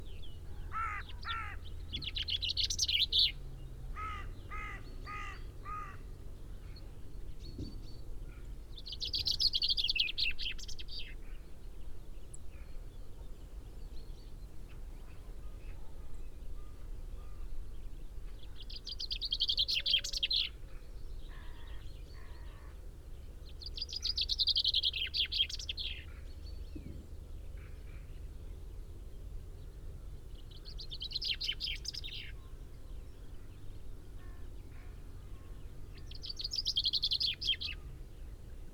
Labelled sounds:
Common Chaffinch (Fringilla coelebs)
- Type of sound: call, song
- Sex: male
- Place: Ryedale District (near Helperthorpe), North Yorkshire, England, United Kingdom
- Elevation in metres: 80
- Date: 2014-03-02 08:01
- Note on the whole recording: Chaffinch calls and song ... not filtered ... parabolic ... windy ... tree sparrow flight calls at end ... though faint